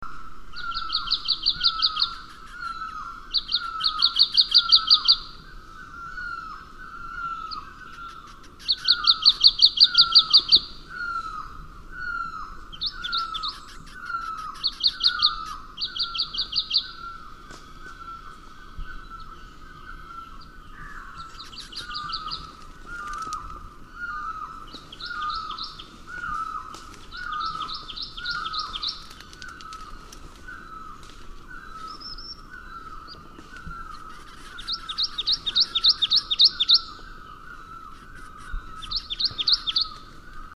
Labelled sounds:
Black-eared Shrike-babbler (Pteruthius melanotis)
- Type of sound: song?
- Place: Yingkiong, Arunachal Pradesh, India
- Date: 2006-03-22